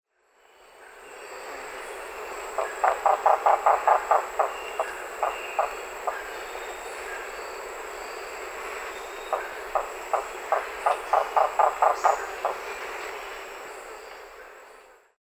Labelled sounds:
Broad-billed Motmot (Electron platyrhynchum)
- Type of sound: call
- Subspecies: platyrhynchum
- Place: Esmeraldas: Agua Blanca, Río Chimbagal, Ecuador
- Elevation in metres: 80
- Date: 2001-05-20